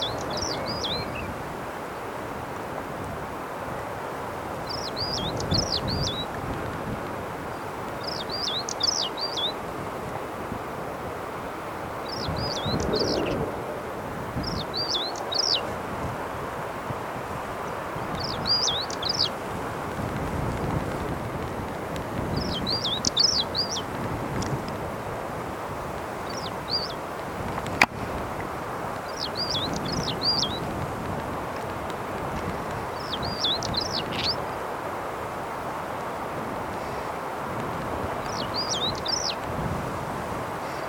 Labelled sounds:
European Stonechat (Saxicola rubicola)